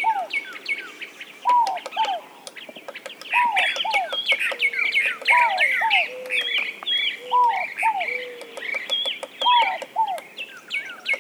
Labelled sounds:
Inca Dove (Columbina inca)